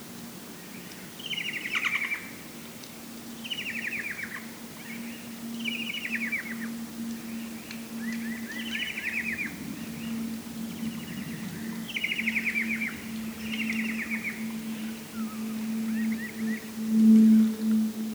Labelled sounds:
Pinyon Jay (Gymnorhinus cyanocephalus)
- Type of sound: call